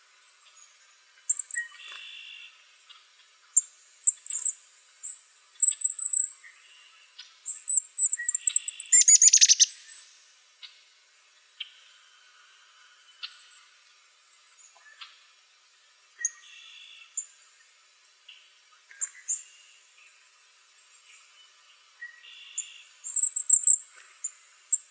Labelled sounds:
Golden-crowned Kinglet (Regulus satrapa)